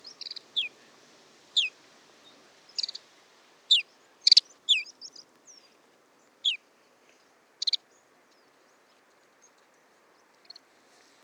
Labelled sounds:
Lapland Longspur (Calcarius lapponicus)
- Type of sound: call, flight call, various calls in flight
- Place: Marck, Pas-de-Calais, Hauts-de-France, France
- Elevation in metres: 0
- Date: 2020-10-03 14:00